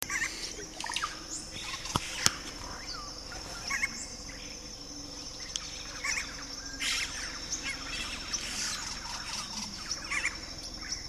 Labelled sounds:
Yellow-rumped Cacique (Cacicus cela)
- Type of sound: call
- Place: Peru Explorer's Inn, Tambopata, Peru
- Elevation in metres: 100